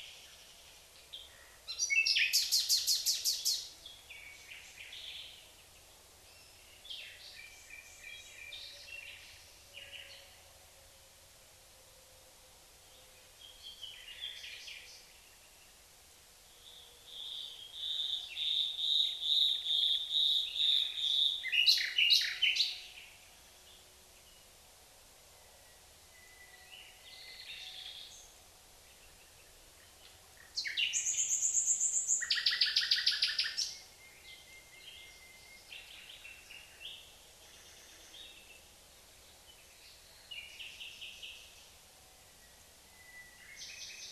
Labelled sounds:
Common Nightingale (Luscinia megarhynchos)
- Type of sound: song